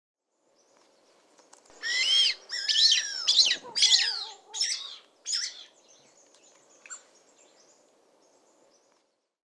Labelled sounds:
Blood Pheasant (Ithaginis cruentus)
- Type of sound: call
- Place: Sela pass area, Arrunachal Pradesh, India
- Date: 2018-04-04 07:30